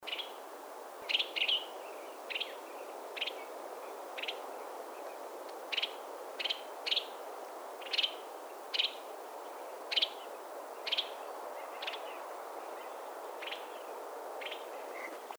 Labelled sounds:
Western Tanager (Piranga ludoviciana)
- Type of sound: call
- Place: N side Mt Livermore, Davis Mts, TX, United States
- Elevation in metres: 1900
- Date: 2008-04-30 08:40
- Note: Natural calls from presumed male (unseen). Ponderosa and madrone forest